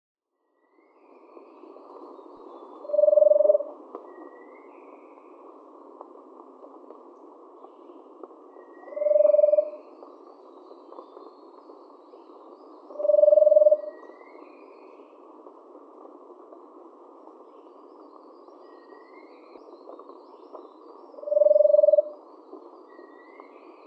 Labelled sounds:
Golden-whiskered Barbet (Psilopogon chrysopogon)
- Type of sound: song
- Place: Base of Old road to Fraser's Hill. The Gap, Pahang, Malaysia
- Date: 2014-05-27 08:15